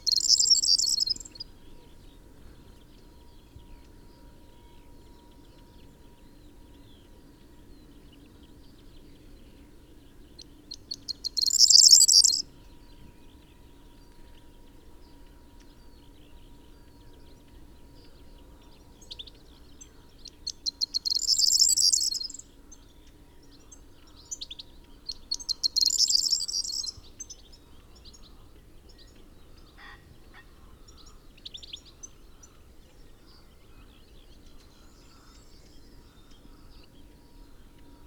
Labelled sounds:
Corn Bunting (Emberiza calandra)
- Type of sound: song
- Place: Ryedale District (near West Heslerton), North Yorkshire, England, United Kingdom
- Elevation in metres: 160
- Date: 2018-06-05 06:35